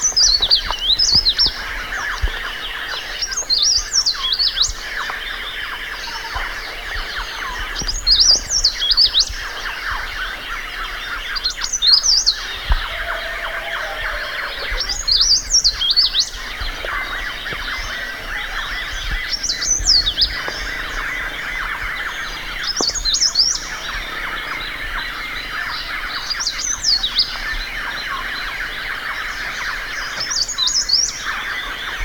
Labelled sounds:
Timor Leaf Warbler (Phylloscopus presbytes)
- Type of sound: song